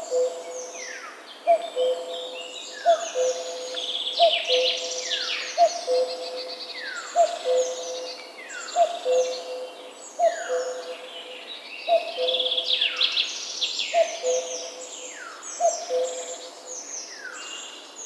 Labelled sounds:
Common Cuckoo (Cuculus canorus)
- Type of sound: song